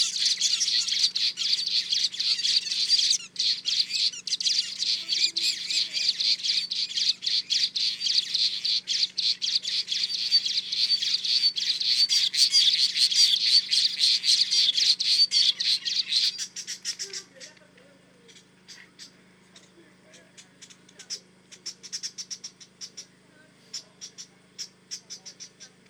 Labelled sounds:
Village Weaver (Ploceus cucullatus)
- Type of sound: call